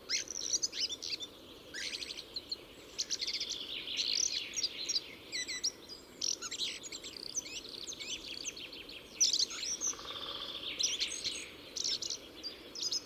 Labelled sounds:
Common Blackbird (Turdus merula)